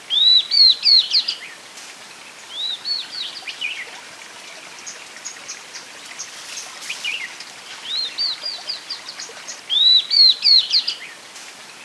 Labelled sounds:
Chestnut-capped Babbler (Timalia pileata)
- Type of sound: song
- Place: Mon Pin (near Mae Sun), Amphoe Fang, Chang Wat Chiang Mai, Thailand
- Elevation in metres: 1400
- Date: 1983-02-08 15:00
- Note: One on open grassy slope along stream near Ban Nor Lae village